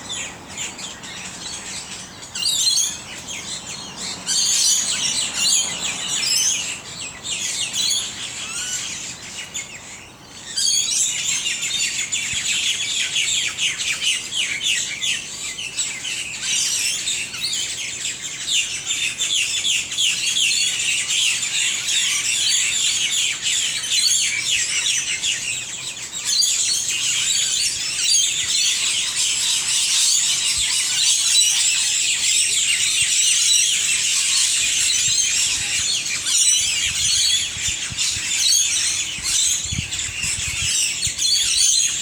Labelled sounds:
Common Myna (Acridotheres tristis)